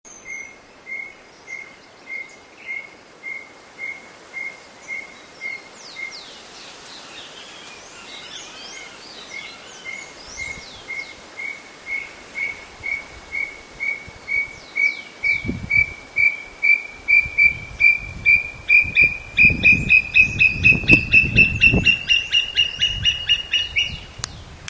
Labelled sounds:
Brown Tinamou (Crypturellus obsoletus)
- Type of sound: song
- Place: Araponga, Minas Gerais, Brazil
- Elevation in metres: 950
- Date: 2013-12-27 07:30